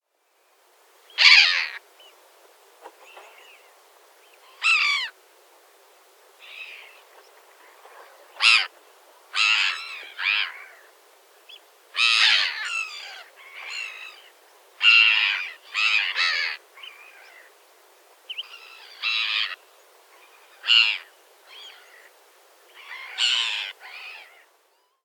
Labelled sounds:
Black-headed Gull (Chroicocephalus ridibundus)
- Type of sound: call
- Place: Helmsand, Elpersbüttel, Dithmarschen, Germany
- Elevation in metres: 0
- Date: 2011-09-27